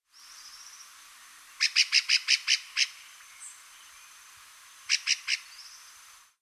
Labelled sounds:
Pale-breasted Thrush (Turdus leucomelas)
- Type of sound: call
- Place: Morro de Calzada, San Martín, Peru
- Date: 2008-01-03 18:10
- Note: ID certainty 100%. (Archiv. tape 525 side A track 156 seq. A)